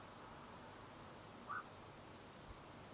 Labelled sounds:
Black-crowned Night Heron (Nycticorax nycticorax)
- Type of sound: flight call, nocturnal flight call
- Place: Bidasoaldea (near Hondarribia), Gipuzkoa, Euskadi, Spain
- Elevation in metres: 10
- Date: 2021-04-27 23:00